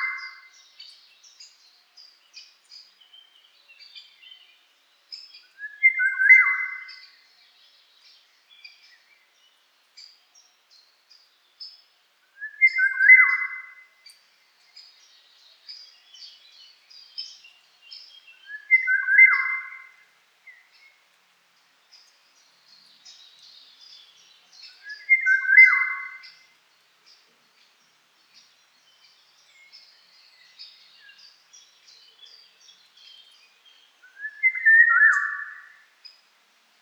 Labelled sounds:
Eurasian Golden Oriole (Oriolus oriolus)